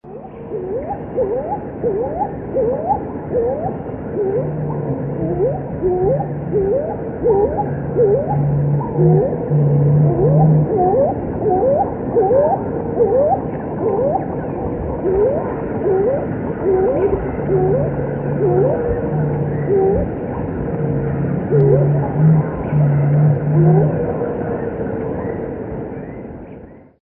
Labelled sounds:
Bare-faced Curassow (Crax fasciolata)
- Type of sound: song
- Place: Hacienda Santa Isabel, Transpantaneira, Brazil
- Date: 1995-09-28